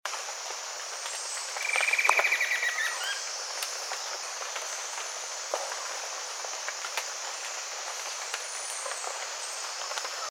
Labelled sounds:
Plain-brown Woodcreeper (Dendrocincla fuliginosa)
- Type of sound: song, short song
- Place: Sacha Lodge, Sucumbios, Ecuador
- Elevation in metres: 250
- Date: 2009-02-21 08:30